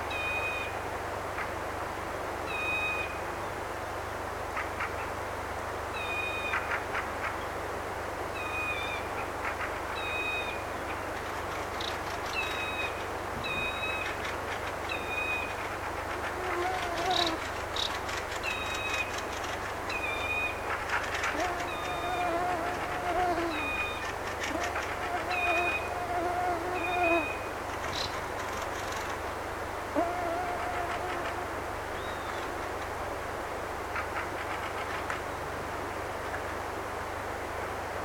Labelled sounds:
Siberian Nuthatch (Sitta arctica)
- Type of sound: begging call